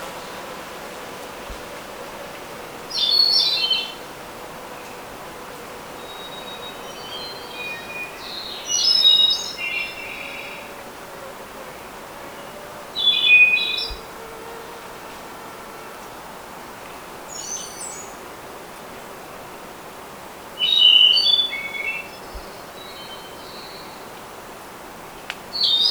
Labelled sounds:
Ruddy-capped Nightingale-Thrush (Catharus frantzii)
- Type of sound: song